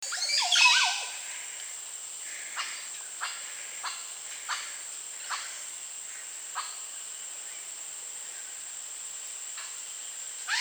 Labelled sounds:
Montezuma Oropendola (Psarocolius montezuma)
- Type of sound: song
- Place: Réserve Biologique Tirimbina, Sarapiquí, Costa Rica
- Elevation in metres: 160
- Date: 2015-02-25 16:19